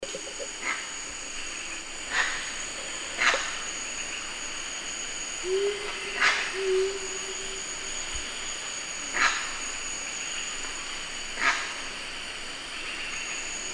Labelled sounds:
Trumpet Manucode (Phonygammus keraudrenii)
- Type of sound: song
- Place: Kwatu Lodge (clearing location), Ketu River (Elevala River tributary), Western Province, Papua New Guinea
- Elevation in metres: 40
- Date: 2015-07-25 16:58